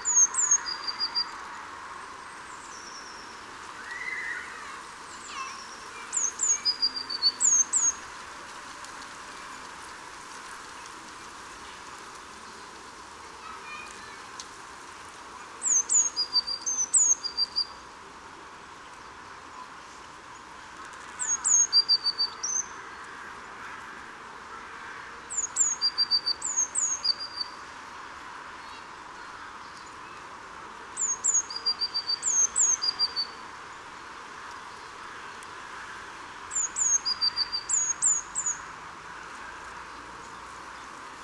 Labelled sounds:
Eurasian Blue Tit (Cyanistes caeruleus)
- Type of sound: song